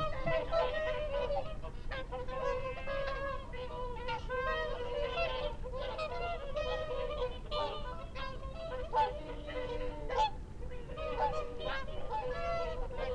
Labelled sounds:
Whooper Swan (Cygnus cygnus)